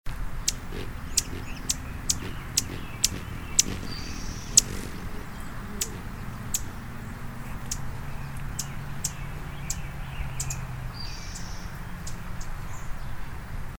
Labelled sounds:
Anna's Hummingbird (Calypte anna)
- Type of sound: call
- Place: Swan Lake, Victoria, Vancouver Island, BC, Canada
- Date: 2012-07-07 19:46